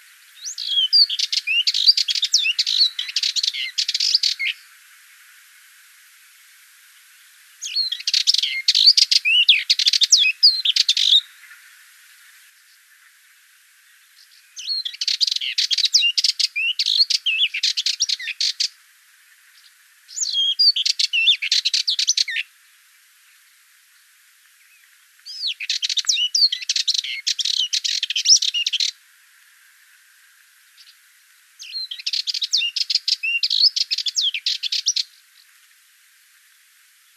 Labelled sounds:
Sardinian Warbler (Curruca melanocephala)
- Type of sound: song